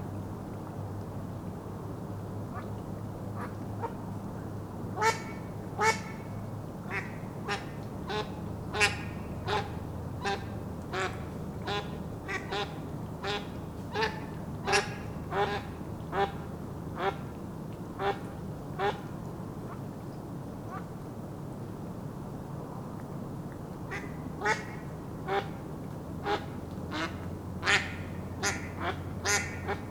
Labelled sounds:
Mallard (Anas platyrhynchos)
- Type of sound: call